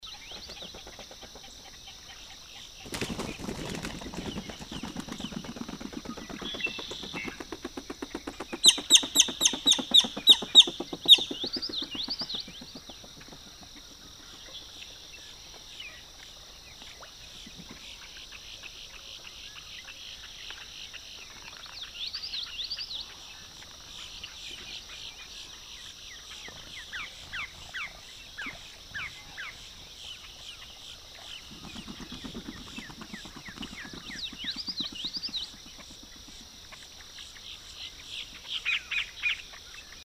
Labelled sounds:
Boat-tailed Grackle (Quiscalus major)
- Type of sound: song
- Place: Ochopee, Collier County, Florida, United States
- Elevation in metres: 0
- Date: 2022-02-25 06:55